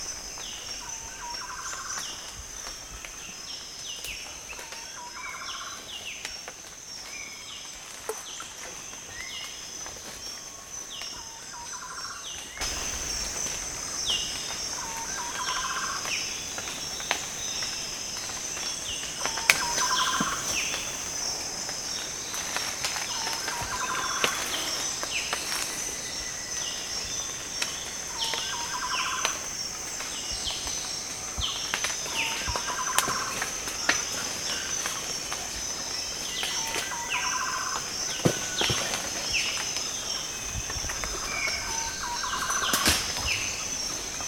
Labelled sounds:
Green Broadbill (Calyptomena viridis)
- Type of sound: song
- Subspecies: gloriosa
- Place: Sabah; Danum Valley Conservation Area, Malaysia
- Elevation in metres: 550
- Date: 2018-02-23 09:00